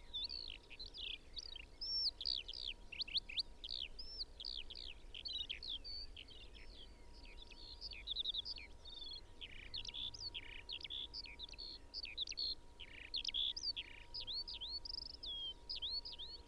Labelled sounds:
Eurasian Skylark (Alauda arvensis)
- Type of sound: song